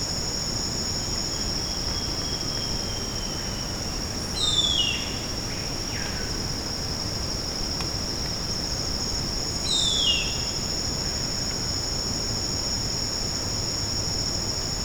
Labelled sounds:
Black-faced Hawk (Leucopternis melanops)
- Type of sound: song